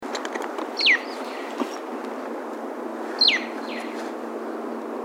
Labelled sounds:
Tawny Antpitta (Grallaria quitensis)
- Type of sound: call
- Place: Papallacta Pass, Napo, Ecuador
- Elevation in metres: 4100
- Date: 2014-07-10 09:30